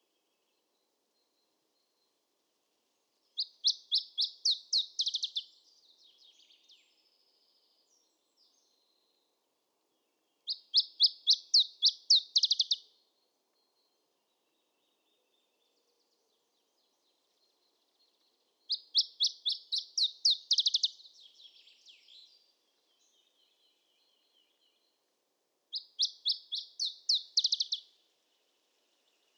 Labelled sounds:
Iberian Chiffchaff (Phylloscopus ibericus)
- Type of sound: song